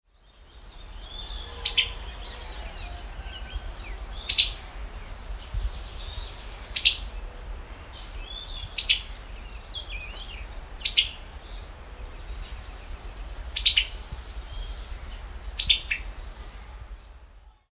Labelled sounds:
Summer Tanager (Piranga rubra)
- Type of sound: call
- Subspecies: rubra
- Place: Esmeraldas: Playa de Oro, village and vicinity, Río Santiago, Ecuador
- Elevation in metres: 60
- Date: 1996-10-14